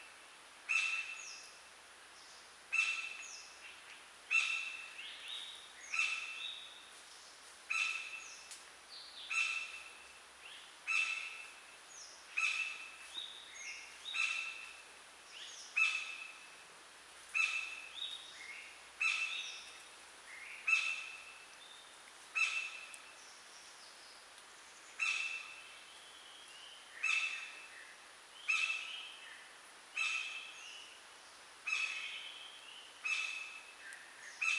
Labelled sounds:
White-bellied Woodpecker (Dryocopus javensis)
- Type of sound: call